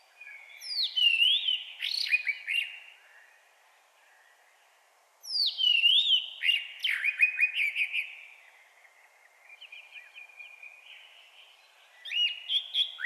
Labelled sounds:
Chinese Blackbird (Turdus mandarinus)